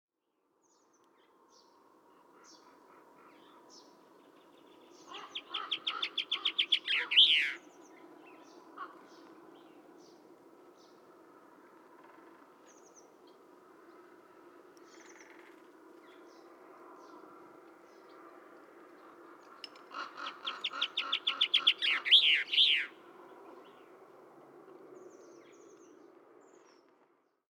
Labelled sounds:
Tenerife Blue Chaffinch (Fringilla teydea)
- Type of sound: song
- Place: Pinar Chio, Tenerife, Canarias, Spain
- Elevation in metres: 1500
- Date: 2016-12-27 08:27